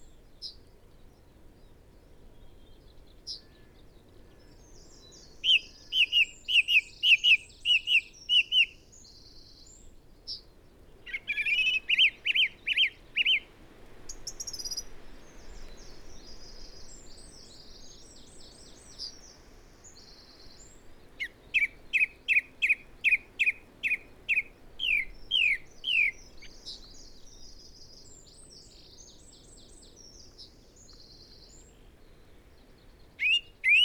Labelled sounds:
Song Thrush (Turdus philomelos)
- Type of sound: song